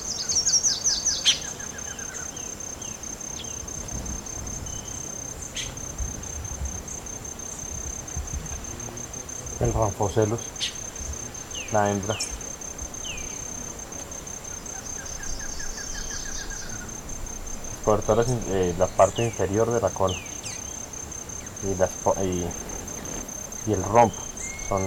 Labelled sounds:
Flame-rumped Tanager (Ramphocelus flammigerus)